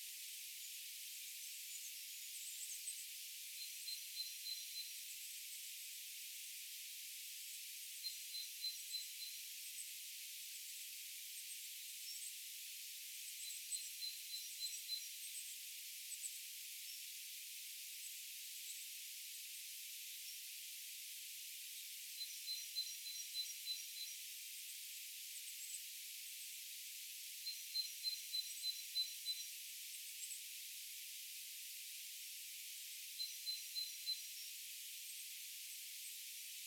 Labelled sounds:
Great Tit (Parus major)
- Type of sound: song